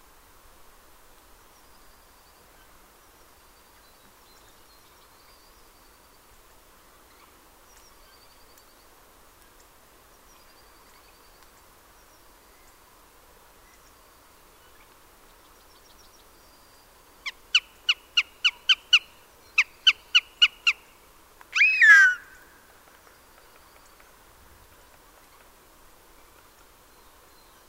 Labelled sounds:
Eurasian Jay (Garrulus glandarius)
- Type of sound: call